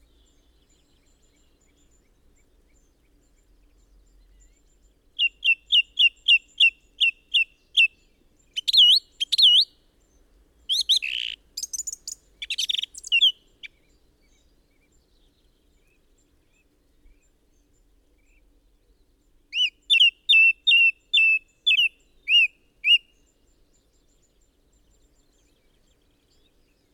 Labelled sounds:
Song Thrush (Turdus philomelos)
- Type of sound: song